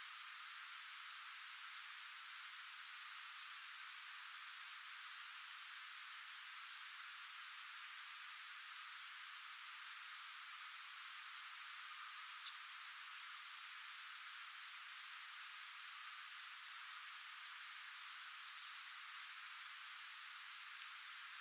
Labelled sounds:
Goldcrest (Regulus regulus)